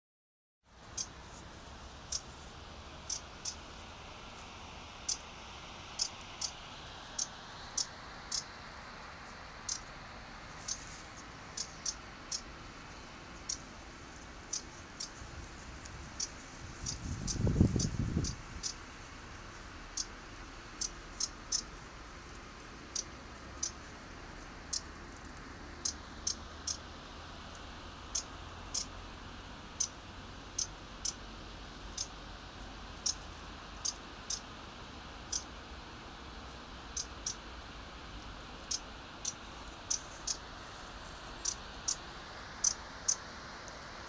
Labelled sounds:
Moustached Warbler (Acrocephalus melanopogon)
- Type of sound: call
- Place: Ashdod, Southern District, Israel
- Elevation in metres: 10
- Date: 2012-12-18 09:30
- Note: Bird was jumping in reeds over water, calling continuously. It was very interested in me